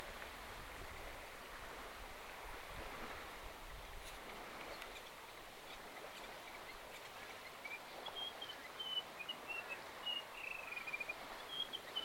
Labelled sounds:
Mangrove Gerygone (Gerygone levigaster)
- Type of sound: song
- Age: adult
- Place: Derby Jetty, Derby, Shire of Derby-West Kimberley, Western Australia, Australia
- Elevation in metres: 0
- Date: 2022-04-24 09:00